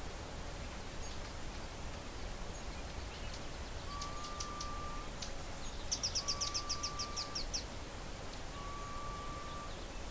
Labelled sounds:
Green-breasted Bushshrike (Malaconotus gladiator)
- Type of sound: song